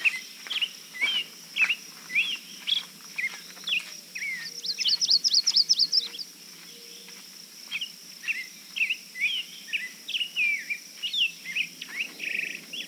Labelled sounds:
Virginia's Warbler (Leiothlypis virginiae)
- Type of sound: song